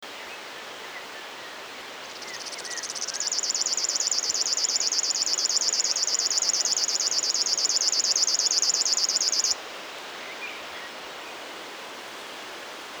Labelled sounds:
River Warbler (Locustella fluviatilis)
- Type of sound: song
- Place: Almere, Almere, Flevoland, Netherlands
- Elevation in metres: 0
- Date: 2017-05-30 19:30